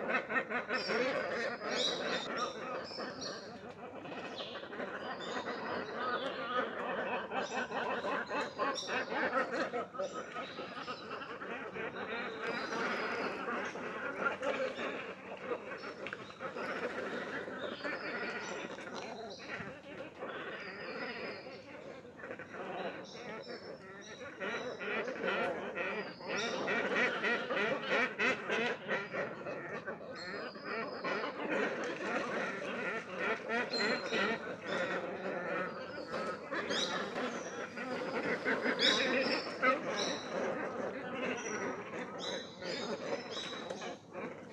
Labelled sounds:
Great Cormorant (Phalacrocorax carbo)
- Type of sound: call